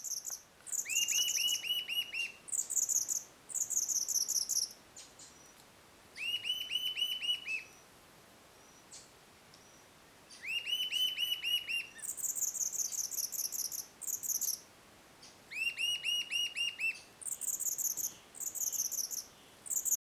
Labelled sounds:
Sibilant Sirystes (Sirystes sibilator)
- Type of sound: song
- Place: Fazenda Estiva - Dom Joaquim, Minas Gerais, Brazil
- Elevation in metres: 650
- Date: 2013-08-26 09:00